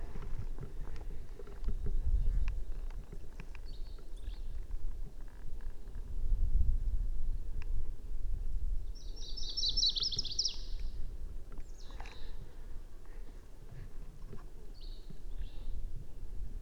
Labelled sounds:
Virginia's Warbler (Leiothlypis virginiae)
- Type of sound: song
- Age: adult
- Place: Maverick Canyon, Pequop Range, Elko County, Nevada, United States
- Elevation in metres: 2300
- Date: 2021-06-30 07:30
- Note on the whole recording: Modified from a wave file. Recorded with a Tascam DR-100, a wildtronics microphone, and a parabola. Bird singing in a narrow limestone canton in a woodland of Pinyon Pine, Utah Juniper, and Mountain Mahogany. Singing 4-6 m in the trees below a cliff